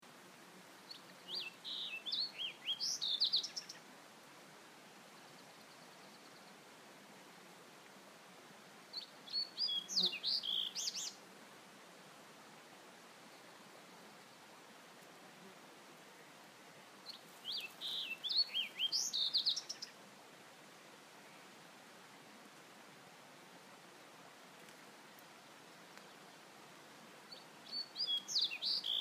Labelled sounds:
Slate-colored Fox Sparrow (Passerella schistacea)
- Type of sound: small stream heard flowing in background as well as flies buzzing by the m
- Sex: male
- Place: Columbine Campground vicinity, Nye County, Nevada, United States
- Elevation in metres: 2600
- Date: 2015-07-07 11:30
- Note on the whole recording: This bird was singing from a dense stand of shrubby willow in a narrow riparian corridor with a small stream flowing through a fairly steep sided gorge with an adjacent stand of Aspen on one side and Pinyon-Juniper on the other. At the end of each song phrase the bird does a spot on impression of two different common American Robin calls, alternating the calls with each song phrase. It was probably about 10-15ft from me and about 5 ft off the ground